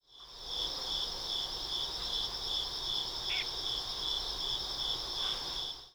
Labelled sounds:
Least Bittern (Ixobrychus exilis)
- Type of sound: nocturnal flight call
- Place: Elkins Park, PA, United States
- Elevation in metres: 60
- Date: 2022-09-15 05:12